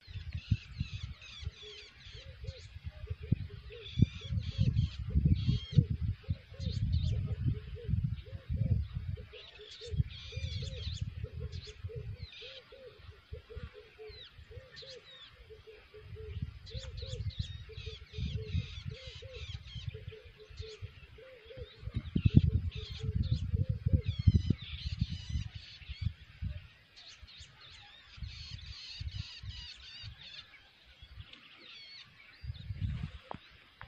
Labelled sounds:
Northern Fiscal (Lanius humeralis)
- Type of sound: begging call
- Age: juvenile
- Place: Chyulu hills, Kenya
- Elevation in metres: 1500
- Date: 2021-03-05 09:40